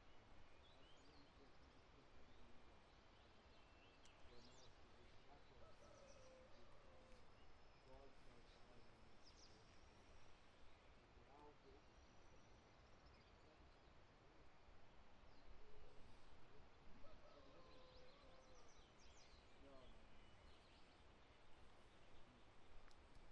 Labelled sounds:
Black-rumped Magpie (Pica bottanensis)
- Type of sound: call